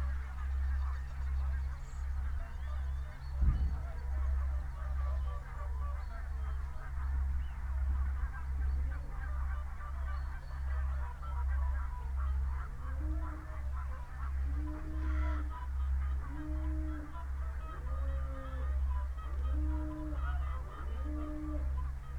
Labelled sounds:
Barnacle Goose (Branta leucopsis)